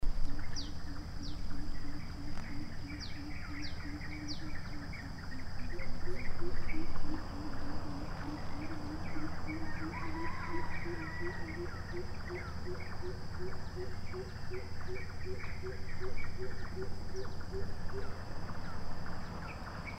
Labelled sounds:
Greater Coucal (Centropus sinensis)
- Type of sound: song
- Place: Ko Phra Thong Island Nature Resort, Thailand
- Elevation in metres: 10
- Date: 2016-02-18 06:25
- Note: Distant duetting